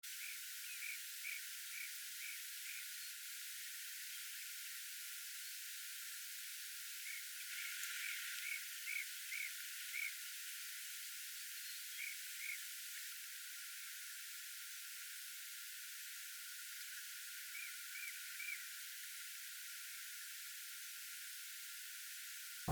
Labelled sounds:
Blue-cheeked Bee-eater (Merops persicus)
- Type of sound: flight call
- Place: Shieli District, Kyzylorda Province, Kazakhstan
- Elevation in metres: 140
- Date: 2014-05-02 08:30